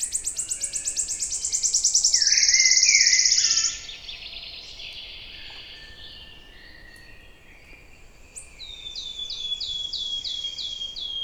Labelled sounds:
Wood Warbler (Phylloscopus sibilatrix)
- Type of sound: song